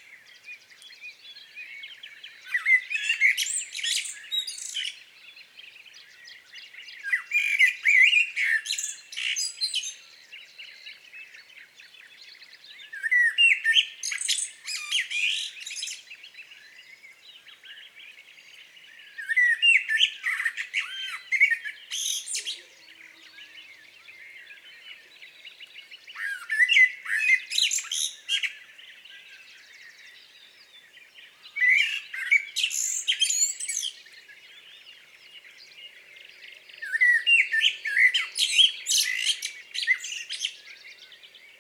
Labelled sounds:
Common Blackbird (Turdus merula)
- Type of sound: song